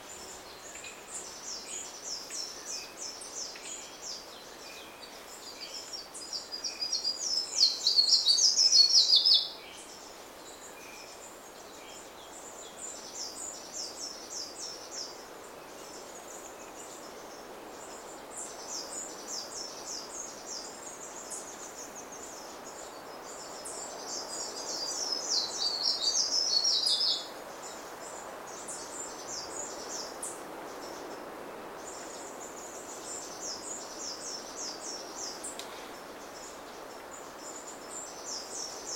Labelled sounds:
Golden-fronted Whitestart (Myioborus ornatus)
- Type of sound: song